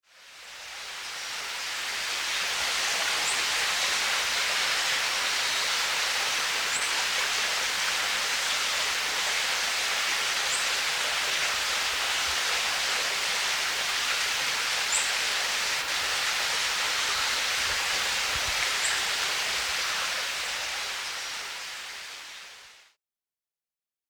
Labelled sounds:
Fruithunter (Chlamydochaera jefferyi)
- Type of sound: call
- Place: Mount Kinabalu, Sabah, Borneo, Malaysia
- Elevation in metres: 1700
- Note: High pitched, short whistle